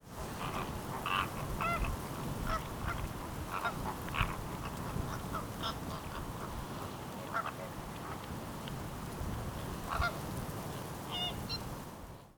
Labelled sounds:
Greater Flamingo (Phoenicopterus roseus)
- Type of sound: call
- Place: Salinas da Ribeira do Almargem, Tavira, Faro, Portugal
- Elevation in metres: 0
- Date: 2020-08-01 10:15